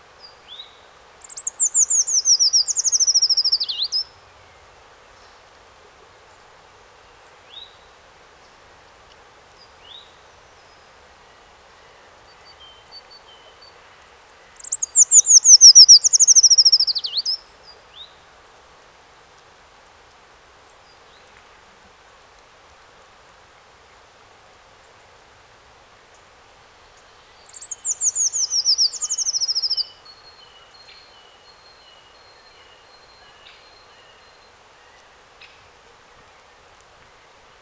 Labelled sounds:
Eurasian Treecreeper (Certhia familiaris)
- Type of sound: song